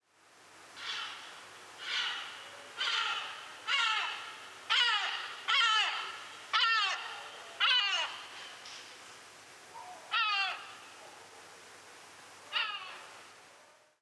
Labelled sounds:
Yellow-legged Gull (Larus michahellis)
- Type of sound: nocturnal flight call
- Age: adult
- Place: Baix Ebre (near L'Ametlla de Mar), Tarragona, Catalunya, Spain
- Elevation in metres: 20
- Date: 2023-04-27 22:00